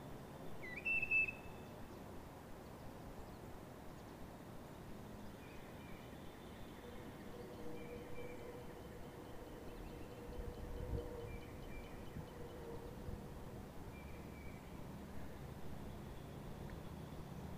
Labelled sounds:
Tufted Titmouse (Baeolophus bicolor)